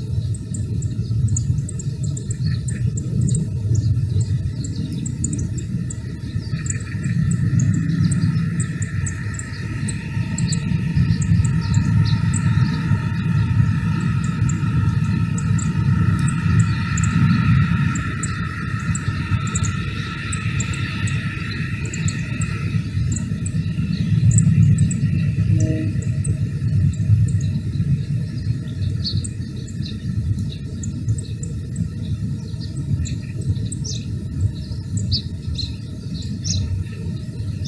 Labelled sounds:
Japanese Reed Bunting (Emberiza yessoensis)
- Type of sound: call
- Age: adult
- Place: 大兴西北永定河畔, Beijing, China
- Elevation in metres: 50
- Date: 2022-01-25 11:41